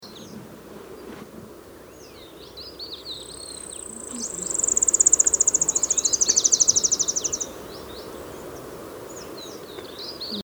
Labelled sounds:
Buff-barred Warbler (Phylloscopus pulcher)
- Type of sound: song
- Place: Sela pass area, Arrunachal Pradesh, India
- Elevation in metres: 4000
- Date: 2019-04-25 06:00